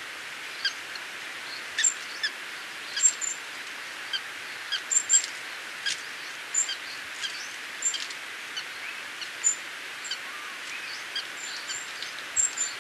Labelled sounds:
Des Murs's Wiretail (Sylviorthorhynchus desmurii)
- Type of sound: call